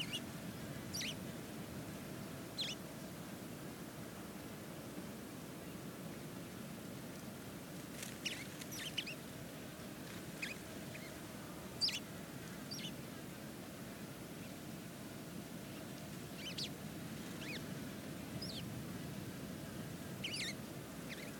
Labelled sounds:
Iago Sparrow (Passer iagoensis)